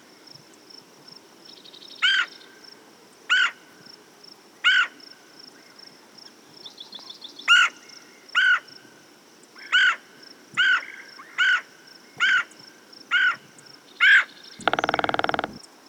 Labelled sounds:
Red-headed Woodpecker (Melanerpes erythrocephalus)